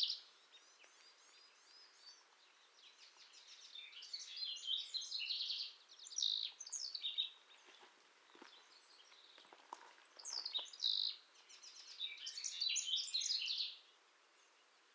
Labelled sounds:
Mexican Chickadee (Poecile sclateri)
- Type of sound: call